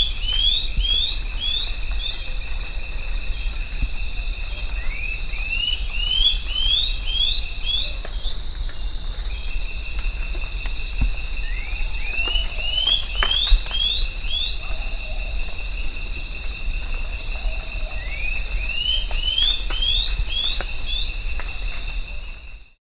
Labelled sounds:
Common Scale-backed Antbird (Willisornis poecilinotus)
- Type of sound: song